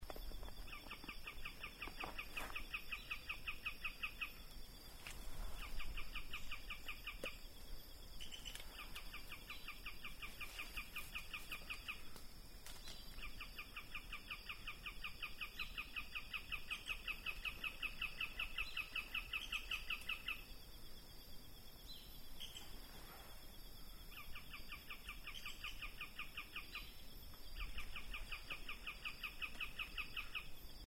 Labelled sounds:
Magdalena Tapaculo (Scytalopus rodriguezi)
- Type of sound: song
- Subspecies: yariguiorum
- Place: RNA Reinita Cielo Azul, San Vicente de Chucuri, Santander, Colombia
- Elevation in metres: 1850
- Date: 2013-06-18 15:00